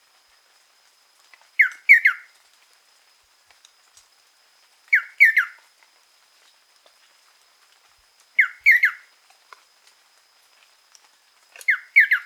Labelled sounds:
Long-billed Wren (Cantorchilus longirostris)
- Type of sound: call, song
- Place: São Bernardo do Campo, São Bernardo do Campo, São Paulo, Brazil
- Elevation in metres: 750
- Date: 2018-11-07 09:30